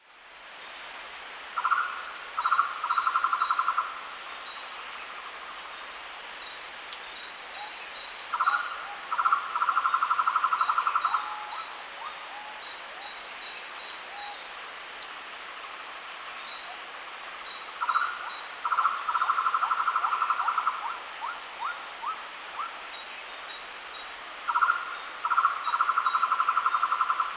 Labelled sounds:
Flame-fronted Barbet (Psilopogon armillaris)
- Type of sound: song
- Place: Gunung Halimun NP, West Java, Indonesia
- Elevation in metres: 1300
- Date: 2015-02-18 08:00